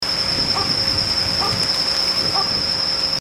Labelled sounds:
Stripe-backed Bittern (Ixobrychus involucris)
- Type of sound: call
- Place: Mostardas, State of Rio Grande do Sul, Brazil
- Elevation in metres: 10
- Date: 2019-11-22 06:30